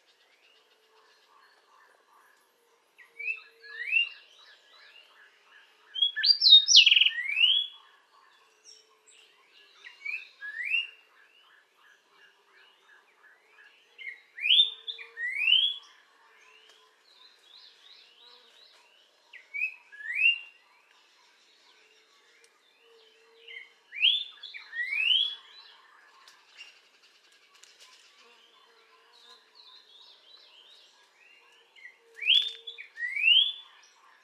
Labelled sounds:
Happy Wren (Pheugopedius felix)
- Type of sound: song